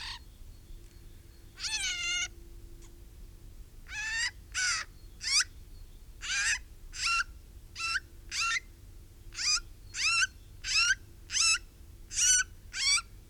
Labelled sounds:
Spotted Nutcracker (Nucifraga caryocatactes)
- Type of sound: song